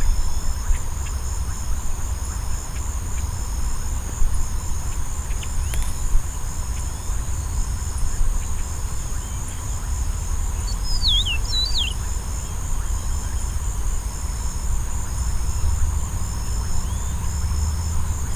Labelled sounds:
Eastern Meadowlark (Sturnella magna)
- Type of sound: song